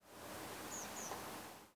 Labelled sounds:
Tree Pipit (Anthus trivialis)
- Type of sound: flight call
- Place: Vielsalm, Luxembourg, Wallonie, Belgium
- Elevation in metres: 600
- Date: 2020-10-03 07:44